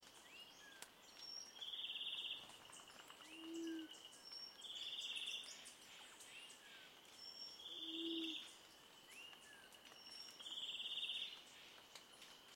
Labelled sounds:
Fulvous Wren (Cinnycerthia fulva)
- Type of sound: song
- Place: Manu road between Pillahuata and San Pedro, Cusco, Peru
- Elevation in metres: 2600
- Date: 2011-11-23 5:10
- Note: What is the trill?